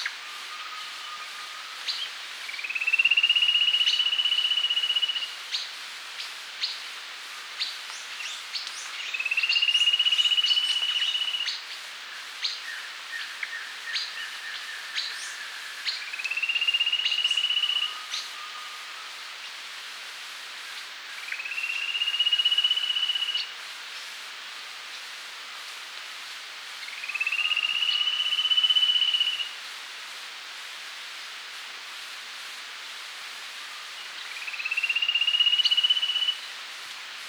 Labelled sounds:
Trilling Gnatwren (Ramphocaenus melanurus)
- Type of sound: song